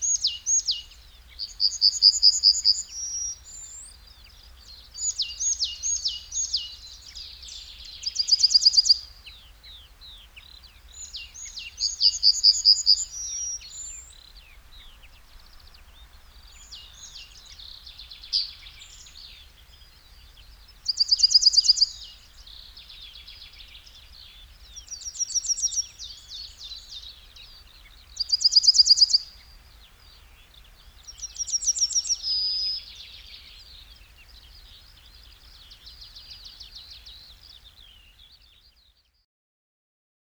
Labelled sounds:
Yellowhammer (Emberiza citrinella)